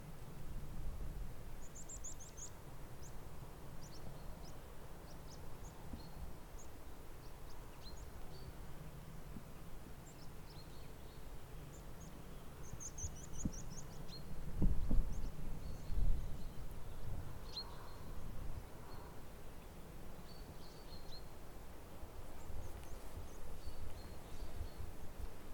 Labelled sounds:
Meadow Pipit (Anthus pratensis)
- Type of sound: call, flight call
- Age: adult
- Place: Arrondissement de Quimper (near Cléden-Cap-Sizun), Finistère, Bretagne, France
- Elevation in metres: 70
- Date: 2022-01-13 09:24